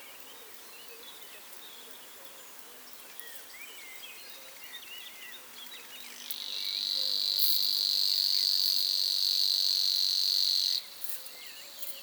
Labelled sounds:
Savi's Warbler (Locustella luscinioides)